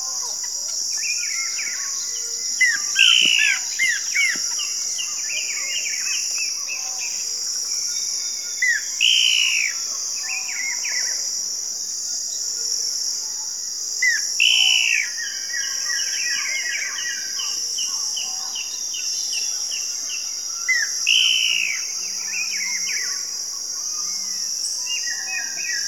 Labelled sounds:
Riparian Antbird (Cercomacroides fuscicauda)